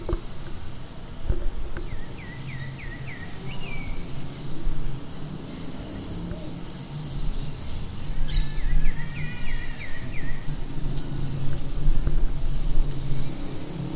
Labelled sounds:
Pale-breasted Thrush (Turdus leucomelas)
- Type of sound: song
- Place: Distracción, La Guajira, Colombia
- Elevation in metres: 200
- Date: 2016-06-28 06:30
- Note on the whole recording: A single individual was foraging on the ground within bushes. some antagonistic interactions with Great Kiskadees and Cattle Tyrants were recorded. Recording distance was 10 meters